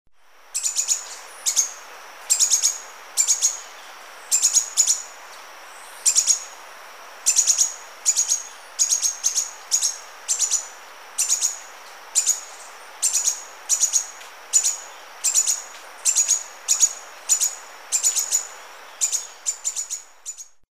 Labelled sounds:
Red-faced Spinetail (Cranioleuca erythrops)
- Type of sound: call
- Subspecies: erythrops
- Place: Pichincha: Mindo area, Ecuador
- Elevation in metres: 1400